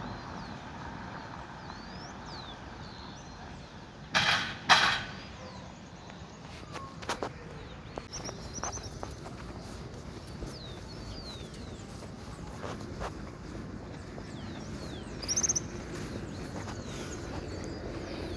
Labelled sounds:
Tropical Kingbird (Tyrannus melancholicus)
- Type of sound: song